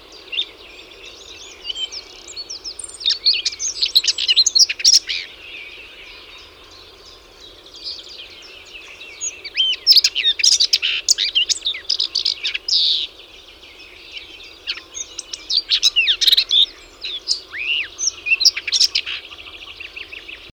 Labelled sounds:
Common Whitethroat (Curruca communis)
- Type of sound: song